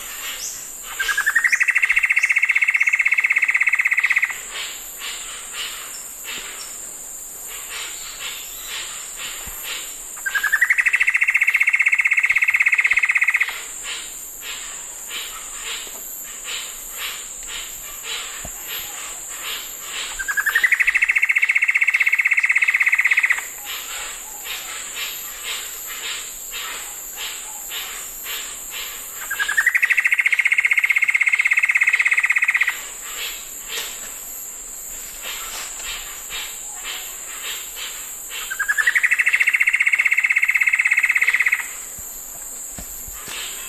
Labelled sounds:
Plumbeous Antbird (Myrmelastes hyperythrus)
- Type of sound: song